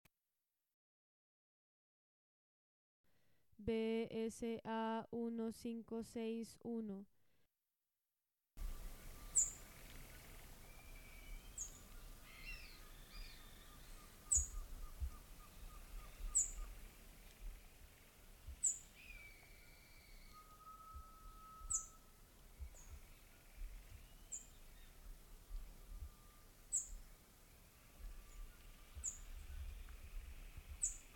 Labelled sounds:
Purple Honeycreeper (Cyanerpes caeruleus)
- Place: PNN Chiribiquete, mesay Alto, Colombia
- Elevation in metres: 350
- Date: 2000-01-01